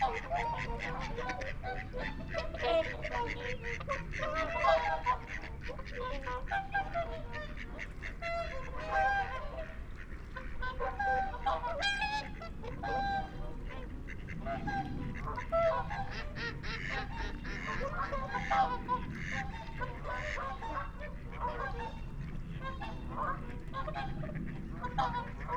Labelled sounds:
Whooper Swan (Cygnus cygnus)